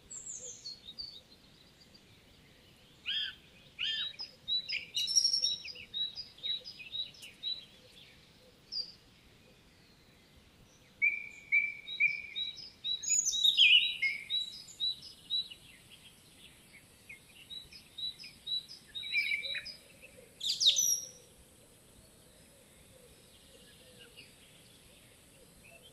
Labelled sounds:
Song Thrush (Turdus philomelos)
- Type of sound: song